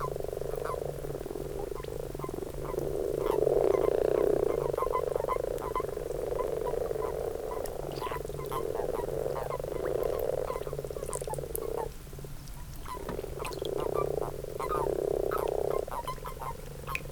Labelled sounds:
Common Frog (Rana temporaria)
- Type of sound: advertisement call